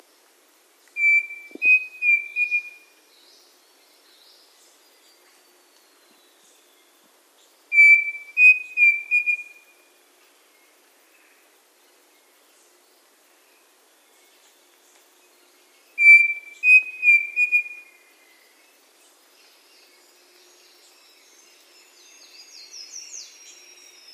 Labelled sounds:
Pavonine Cuckoo (Dromococcyx pavoninus)
- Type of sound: song
- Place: Parque Estadual Intervales, SP, Brazil
- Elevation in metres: 800
- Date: 2016-09-12 07:00